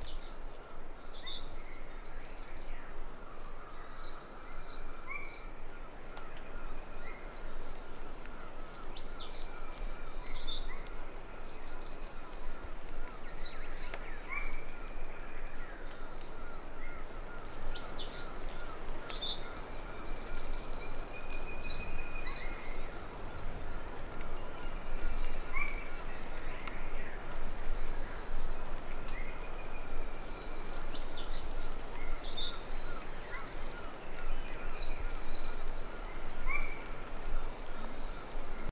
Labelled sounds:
White-gorgeted Flycatcher (Anthipes monileger)
- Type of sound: song